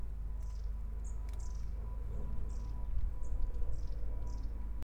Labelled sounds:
Long-tailed Tit (Aegithalos caudatus)
- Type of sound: call
- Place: Verrone, Biella, Piedmont, Italy
- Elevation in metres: 260
- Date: 2014-04-17 08:30